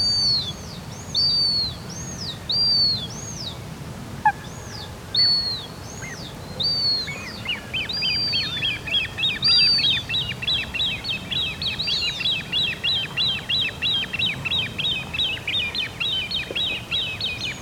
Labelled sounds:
Western Marsh Harrier (Circus aeruginosus)